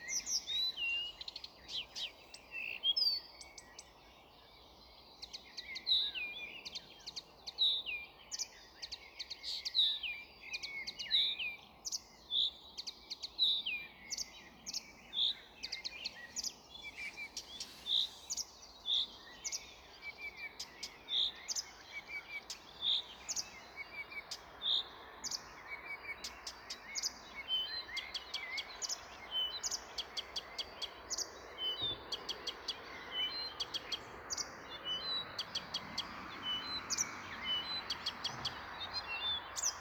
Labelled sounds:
Blyth's Reed Warbler (Acrocephalus dumetorum)
- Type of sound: song